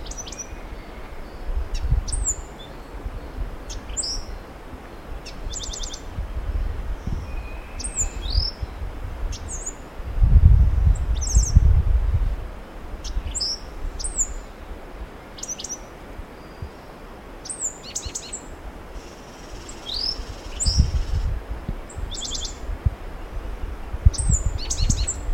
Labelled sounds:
Five-striped Sparrow (Amphispizopsis quinquestriata)
- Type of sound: song